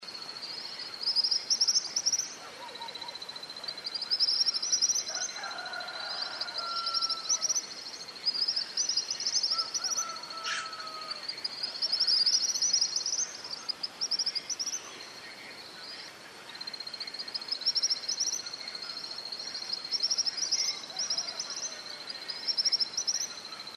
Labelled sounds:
Tropical Kingbird (Tyrannus melancholicus)
- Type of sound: song
- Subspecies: melancholicus
- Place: Carretera Nueva Fátima - Portachuelo, Sozoranga, Loja, Ecuador
- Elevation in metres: 1500
- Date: 2011-04-05 06:00